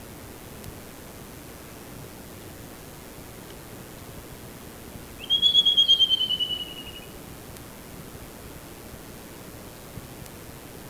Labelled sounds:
Slaty-crowned Antpitta (Grallaricula nana)
- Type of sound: song